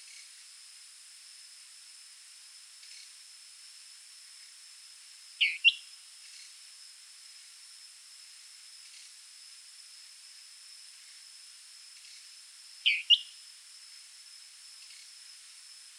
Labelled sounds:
Dwarf Tyrant-Manakin (Tyranneutes stolzmanni)
- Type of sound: song